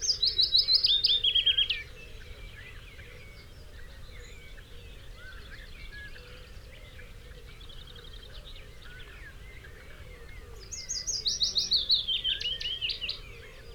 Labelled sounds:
Willow Warbler (Phylloscopus trochilus)
- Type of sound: song